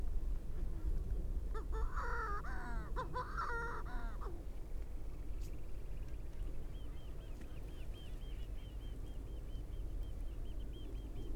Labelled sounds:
Manx Shearwater (Puffinus puffinus)
- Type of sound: call, song
- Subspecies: puffinus
- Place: Skokholm Island, Pembrokeshire, Wales, United Kingdom
- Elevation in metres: 30
- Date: 2016-05-22 00:26